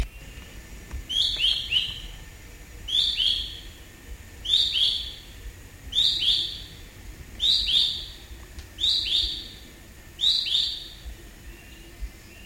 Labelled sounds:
Malaysian Hawk-Cuckoo (Hierococcyx fugax)
- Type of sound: song
- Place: Danum Valley, Sabah, Borneo, Malaysia
- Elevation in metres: 450
- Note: Previously published on AVoCet as AV5014. Certainty: 100%. ID determined by: Not seen. [Ed.: closely matches XC 19308 from Poring Hotsprings, Borneo; less close to (lower-pitched than) recordings of nisicolor]. GPS: rough estimate from Google Earth. Recorded Sep 1990